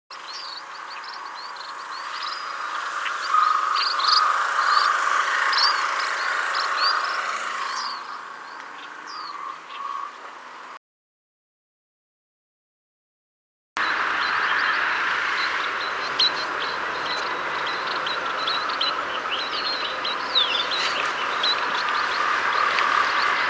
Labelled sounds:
White-rumped Munia (Lonchura striata)
- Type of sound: flight call
- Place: Xiding Eryanping Trail, Fanlu Township, Chiayi County, Taiwan
- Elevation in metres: 1300
- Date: 2018-03-21 10:14
- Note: This is the combination of two recording of the same flock (around 8 birds) Around 20-30m away. Tascam DR100 MKIII + Telinga Stereo MKII + 22" Parabola